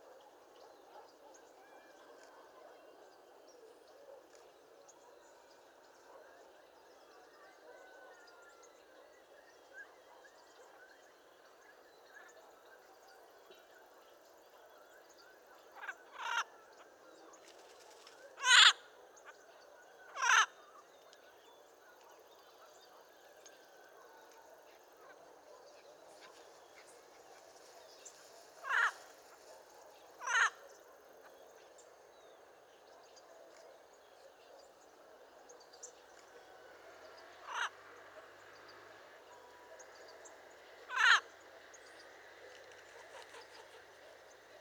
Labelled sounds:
Yellow-headed Amazon (Amazona oratrix)
- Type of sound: call